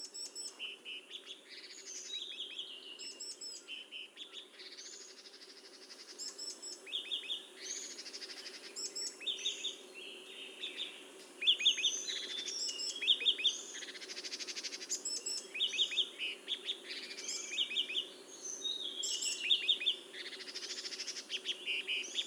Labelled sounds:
Yellow-cheeked Tit (Machlolophus spilonotus)
- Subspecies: rex
- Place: Kap Lung Forest Trail, Tai Mo Shan, Hong Kong, China
- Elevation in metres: 500
- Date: 2021-05-13 07:30